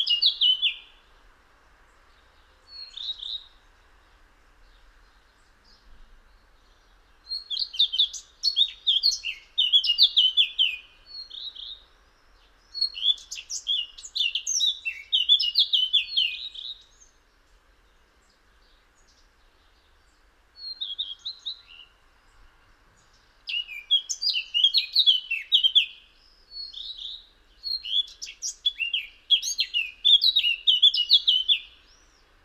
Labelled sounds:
Eurasian Blackcap (Sylvia atricapilla)
- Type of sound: song